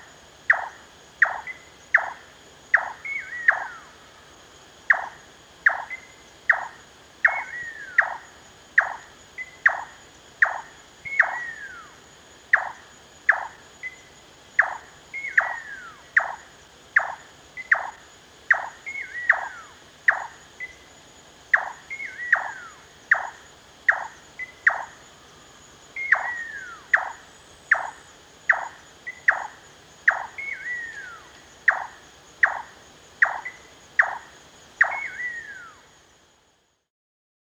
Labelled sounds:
Large-tailed Nightjar (Caprimulgus macrurus)
- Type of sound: song